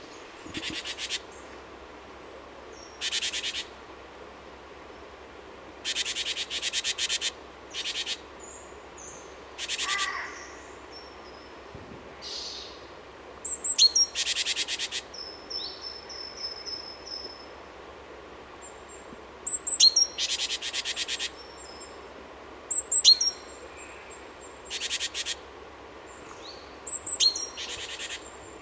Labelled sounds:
Great Tit (Parus major)
- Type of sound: alarm call, call
- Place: Ducey, Manche, Normandie, France
- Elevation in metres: 20
- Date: 2022-01-17 15:00